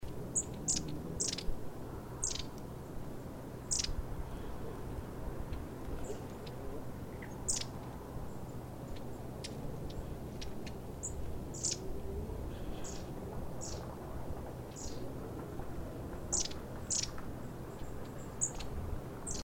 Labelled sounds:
Long-tailed Tit (Aegithalos caudatus)
- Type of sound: call
- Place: Timoneda d'Alfés, Lleida, Catalonia, Spain
- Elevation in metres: 150
- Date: 2009-12-20 12:35
- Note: calls from a group